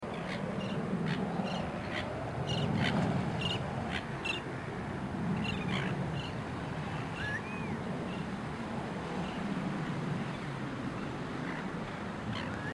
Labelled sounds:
Greater Crested Tern (Thalasseus bergii)
- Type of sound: flight call
- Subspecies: cristatus
- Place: Fingal Head, New South Wales, Australia
- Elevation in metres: 0
- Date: 2016-12-26 14:30